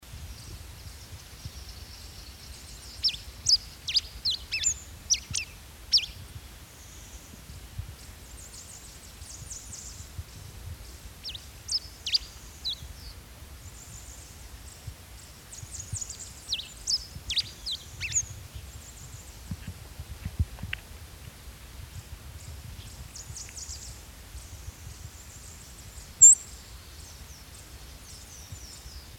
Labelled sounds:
Tucuman Mountain Finch (Poospiza baeri)
- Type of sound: call, song
- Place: Salta: Finca El Candado, Argentina
- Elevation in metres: 2920
- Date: 2012-11-11 07:00
- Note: Singing bird not seen, calling bird at end seen (adult)